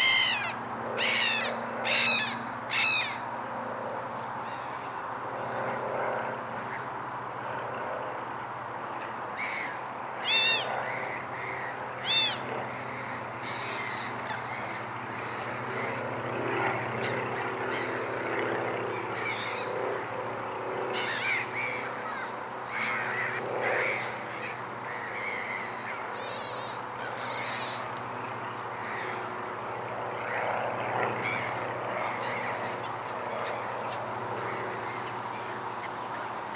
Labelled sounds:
Black-headed Gull (Chroicocephalus ridibundus)